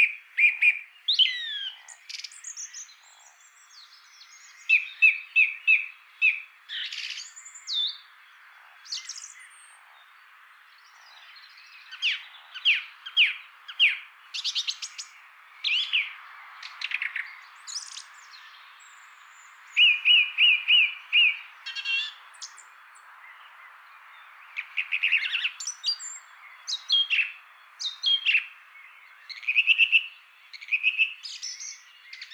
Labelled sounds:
Song Thrush (Turdus philomelos)
- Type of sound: song